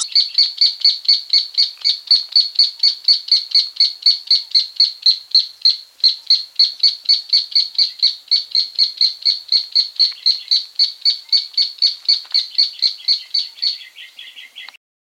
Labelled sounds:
Rufous Hornero (Furnarius rufus)
- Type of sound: song
- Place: Belo Oriente, Minas Gerais, Brazil
- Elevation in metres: 260
- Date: 2014-02-03 11:00